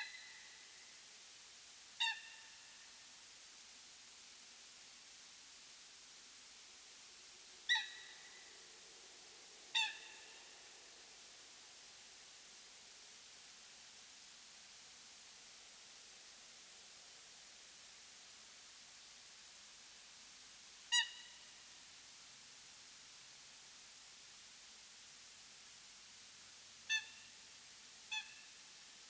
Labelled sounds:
Eurasian Coot (Fulica atra)
- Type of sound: nocturnal flight call